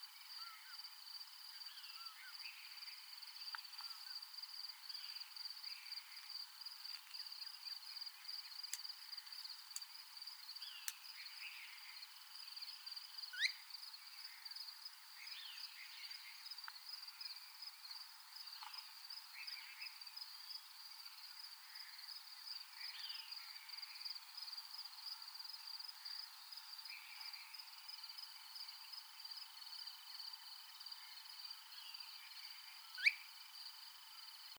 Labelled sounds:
Brown-crested Flycatcher (Myiarchus tyrannulus)
- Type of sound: call